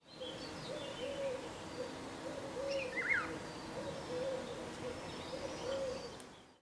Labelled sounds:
Eurasian Golden Oriole (Oriolus oriolus)
- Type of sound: song
- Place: Fontvieille, Bouches-du-Rhône, Provence-Alpes-Côte d'Azur, France
- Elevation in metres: 20
- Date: 2020-05-16 07:30